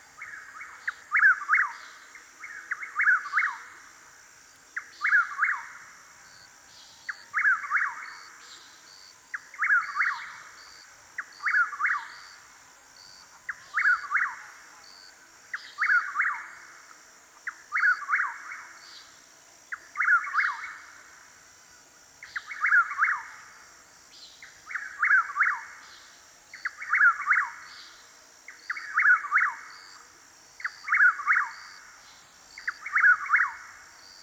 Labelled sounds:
Chuck-will's-widow (Antrostomus carolinensis)
- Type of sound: song